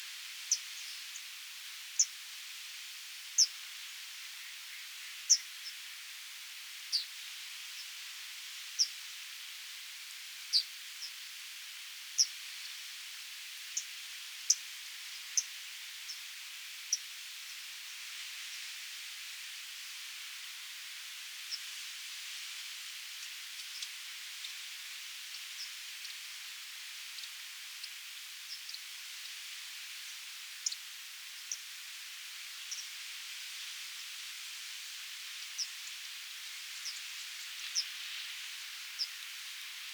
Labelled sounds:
Yellowhammer (Emberiza citrinella)
- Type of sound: call
- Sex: male
- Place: Gedser Odde, Gedser Point, most southern point of Scandinavia, Denmark
- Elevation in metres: 8
- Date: 2019-03-02 08:24
- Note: Volume increase and high pass filter applied using Audacity. Three or fours birds around and then fly away